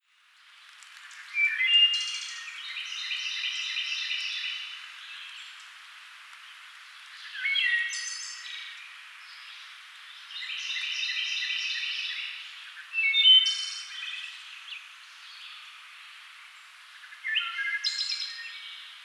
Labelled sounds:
Wood Thrush (Hylocichla mustelina)
- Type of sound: song
- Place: Crow's Nest Natural Area Preserve, Stafford County, Virginia, United States
- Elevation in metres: 40
- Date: 2015-05-16 10:00
- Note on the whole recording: Field Number: VA2015 JRS 02